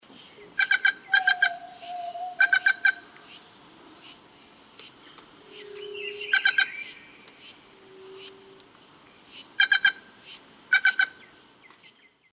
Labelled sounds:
White-naped Jay (Cyanocorax cyanopogon)
- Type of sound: call
- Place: Cavernas do Peruaçu National Park, Brazil
- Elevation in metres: 750
- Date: 2002-02-09 09:20
- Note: Semi-deciduous forest. This is Call A in our DVD-ROM 'Birds of Brazil'